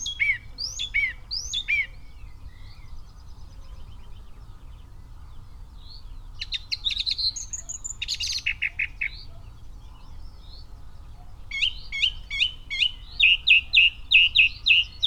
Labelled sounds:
Song Thrush (Turdus philomelos)
- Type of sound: song